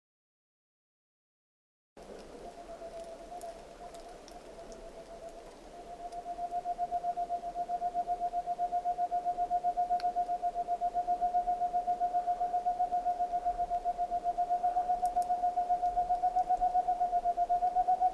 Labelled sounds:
Boreal Owl (Aegolius funereus)
- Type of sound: call, song
- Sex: female, male
- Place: Gmina Chorzele, przasnyski, mazowieckie, Poland
- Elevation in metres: 190
- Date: 2019-04-19 21:30
- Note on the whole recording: The same male XC467736 and XC467738. At 4:12 and 4:14 the female's silent calls. While the male sang, a female flew towards the male, sat down by the hollow and called once. The male immediately flew to her and began singing mating song. After a while I've lost sight of the female and the male started singing from the nest-hole (XC467738)